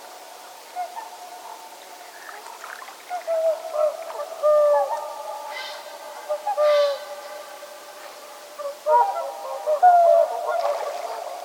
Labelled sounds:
Whooper Swan (Cygnus cygnus)
- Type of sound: call